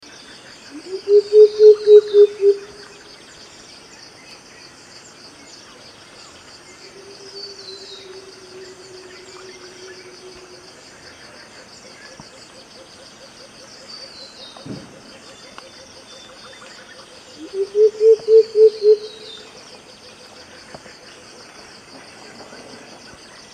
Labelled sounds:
Black-throated Coucal (Centropus leucogaster)
- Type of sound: song
- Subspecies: leucogaster
- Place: Nsuta Forest, Ghana
- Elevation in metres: 60
- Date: 2016-04-13